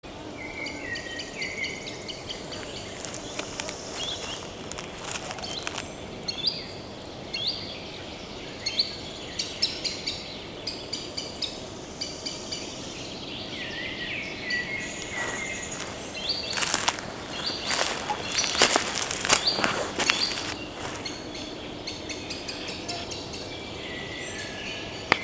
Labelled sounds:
Green Sandpiper (Tringa ochropus)
- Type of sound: alarm call, flight call
- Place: Urzhumskoye lesnichestvo, Zvenigovsky District, Mari El Republic, Russian Federation
- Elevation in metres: 70
- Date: 2014-05-22 09:00